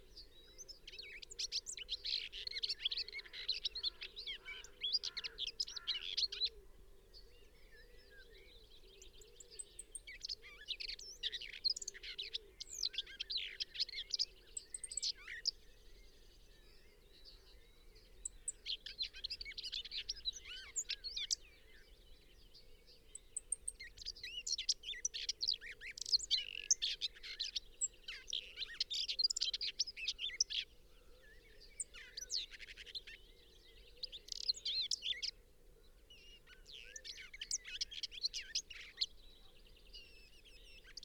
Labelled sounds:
Common Whitethroat (Curruca communis)